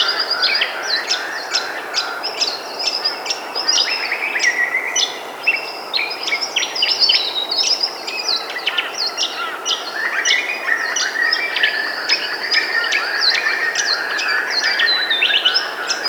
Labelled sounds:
Brown Honeyeater (Lichmera indistincta)
- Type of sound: call
- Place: Mooloolah River NP, Sippy Downs, Queensland, Australia
- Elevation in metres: 10
- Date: 2015-07-08 06:52